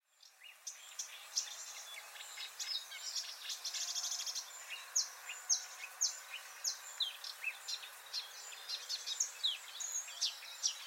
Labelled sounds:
Marsh Warbler (Acrocephalus palustris)
- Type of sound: imitation, song, mimicry/imitation
- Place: Genneper Parken, Eindhoven, Noord-Brabant, Netherlands
- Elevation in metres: 20
- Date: 2020-06-15 11:13